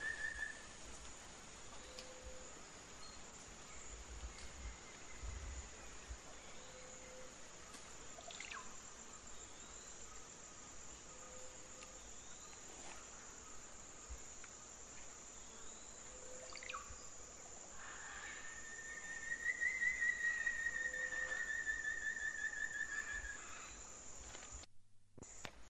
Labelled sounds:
Rufous-fronted Antthrush (Formicarius rufifrons)
- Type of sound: song